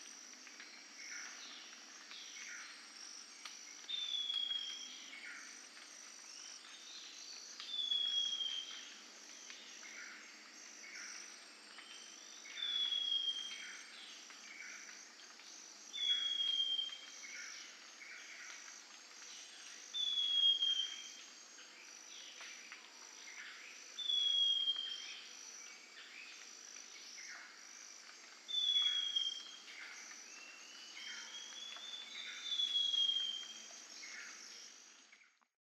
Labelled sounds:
Collared Gnatwren (Microbates collaris)
- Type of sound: song